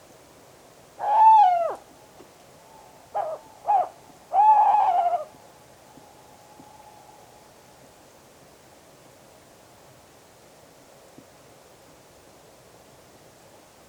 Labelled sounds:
Tawny Owl (Strix aluco)
- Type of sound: song
- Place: Plougastel-Daoulas, Finistère, Bretagne, France
- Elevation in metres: 10
- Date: 2021-01-06 23:56